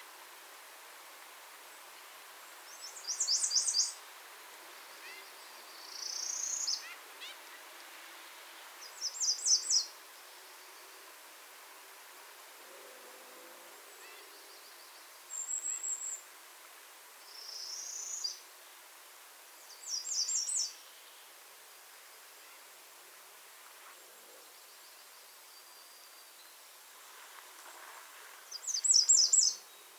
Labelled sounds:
American Redstart (Setophaga ruticilla)